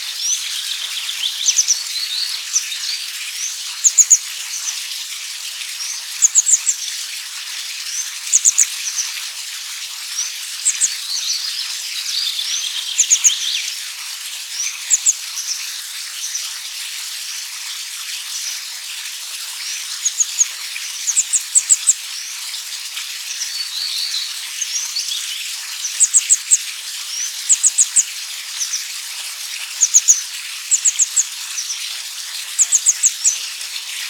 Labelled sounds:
Grey Wagtail (Motacilla cinerea)